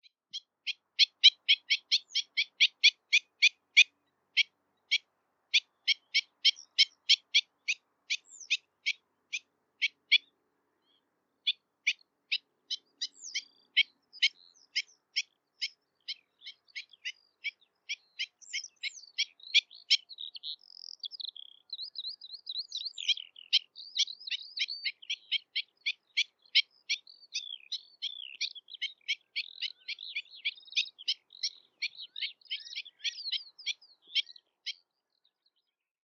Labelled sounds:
Black-winged Stilt (Himantopus himantopus)
- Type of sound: call
- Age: adult
- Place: Daviaud lim041, France
- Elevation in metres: 0
- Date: 2023-04-25 11:50